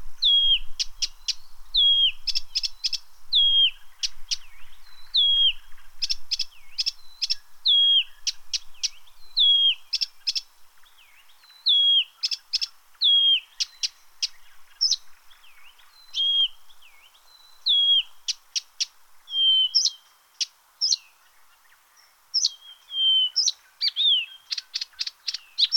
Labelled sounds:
Blyth's Reed Warbler (Acrocephalus dumetorum)